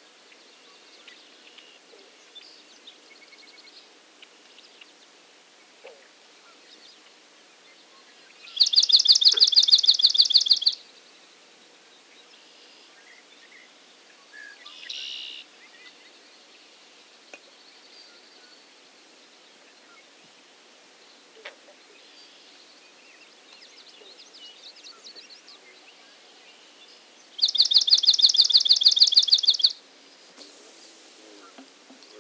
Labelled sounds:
Swamp Sparrow (Melospiza georgiana)
- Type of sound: song